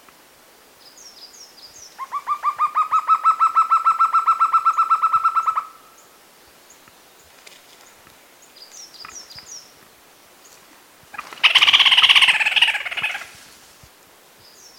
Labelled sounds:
Ward's Trogon (Harpactes wardi)
- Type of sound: call, song
- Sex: female
- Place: Sunderview, Eaglenest, Arunachal Pradesh, India
- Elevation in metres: 2400
- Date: 2017-06-03 06:00
- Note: One female on branch in tall evergreen forest on ridge high above Bompu Camp